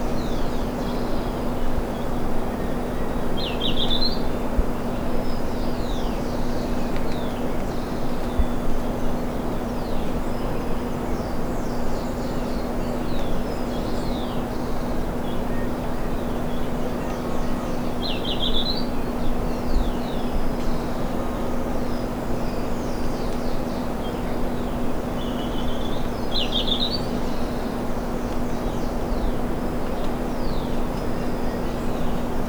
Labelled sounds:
Choco Tyrannulet (Zimmerius albigularis)
- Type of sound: dawn song
- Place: Distrito Metropolitano de Quito, Pichincha, Parroquia Nanegalito, Nueva Granada, Hacienda Los Yumbos, Ecuador
- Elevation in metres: 1600
- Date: 2024-01-07 06:09